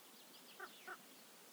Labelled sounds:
Northern Raven (Corvus corax)
- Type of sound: flight call
- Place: Plateau de Cuscionu, France
- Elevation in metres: 1600
- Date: 2023-07-01 18:00
- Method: in the hand